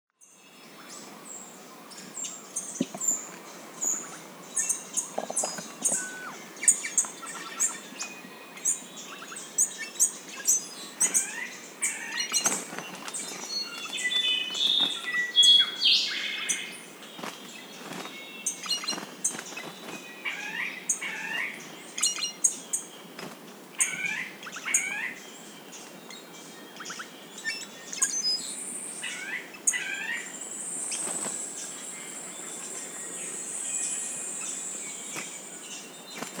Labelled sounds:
Slate-colored Solitaire (Myadestes unicolor)
- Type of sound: song
- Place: Carretera 175, Oaxaca-Tuxtepec-km73.5, Oaxaca, Mexico
- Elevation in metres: 1400
- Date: 2017-12-22 08:00